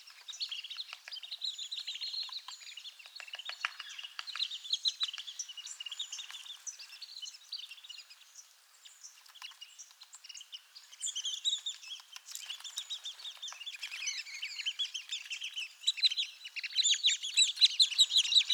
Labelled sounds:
Pygmy Nuthatch (Sitta pygmaea)
- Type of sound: call